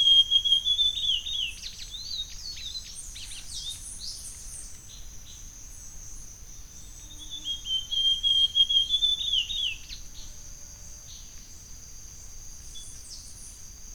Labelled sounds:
Amazonian Grosbeak (Cyanoloxia rothschildii)
- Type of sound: song